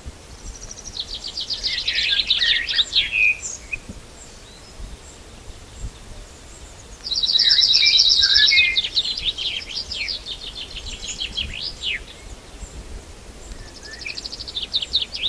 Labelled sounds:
Cirl Bunting (Emberiza cirlus)
- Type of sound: song